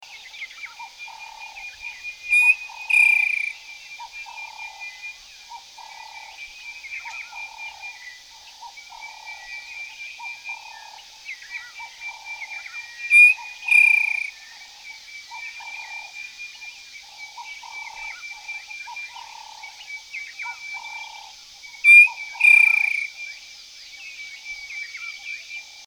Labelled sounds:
Striped Kingfisher (Halcyon chelicuti)
- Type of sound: song
- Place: Masuku Lodge, Choma, Southern, Zambia
- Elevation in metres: 1200
- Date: 2022-10-22 08:00